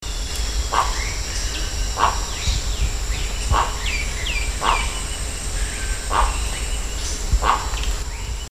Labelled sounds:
Marail Guan (Penelope marail)
- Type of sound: call
- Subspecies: marail
- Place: Saint-Eugène, Petit Saut lake, French Guiana
- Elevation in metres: 50
- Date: 2003-11-18